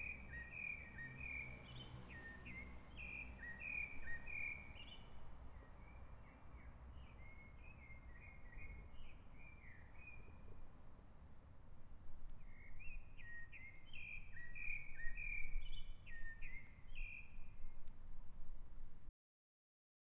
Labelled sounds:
Rufous-bellied Thrush (Turdus rufiventris)
- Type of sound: song